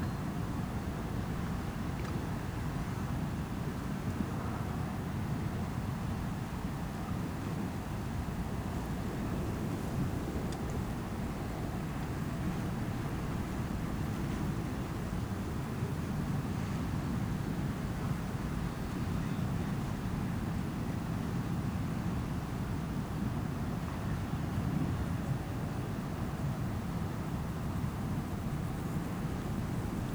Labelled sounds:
Italian Dune Grasshopper (Omocestus uvarovi)
- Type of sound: calling song